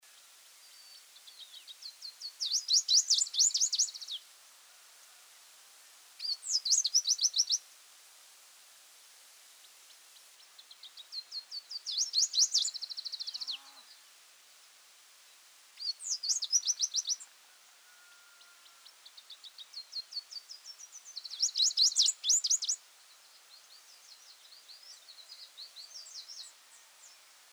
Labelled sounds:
Yellow-headed Brushfinch (Atlapetes flaviceps)
- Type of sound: Song
- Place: Finca Yerbabuenal (sobre Toche), canon del rio Toche, Tolima, Colombia
- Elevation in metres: 2400
- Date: 1998-06-24 06:09
- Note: Cut 2&3 of 3 from one recording